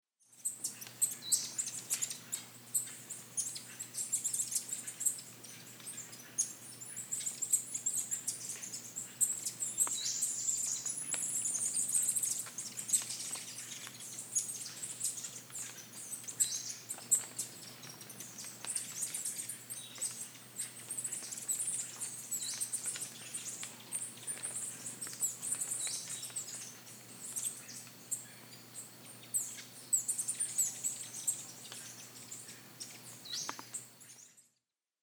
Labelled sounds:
Red-necked Tanager (Tangara cyanocephala)
- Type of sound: call, song
- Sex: female, male
- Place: Ubatuba, SP. Folha Seca, Brazil
- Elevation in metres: 10
- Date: 2011-07-16 11:00